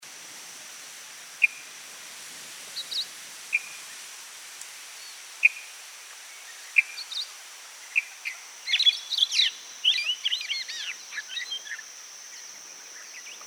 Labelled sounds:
Western Meadowlark (Sturnella neglecta)
- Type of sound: call, song
- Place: Hanalei NWR, Kauai County, Hawaii, United States
- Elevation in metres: 10
- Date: 2016-04-03 09:30
- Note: Natural calls from bird perched on wire, followed by song in flight as it flew out over marsh